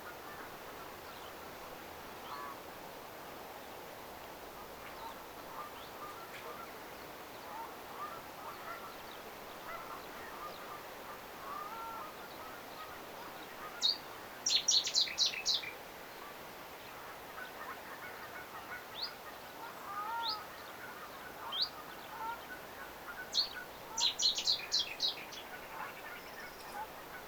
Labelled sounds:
Cetti's Warbler (Cettia cetti)